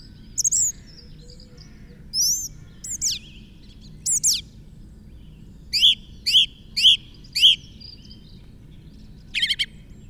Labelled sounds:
Song Thrush (Turdus philomelos)
- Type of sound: song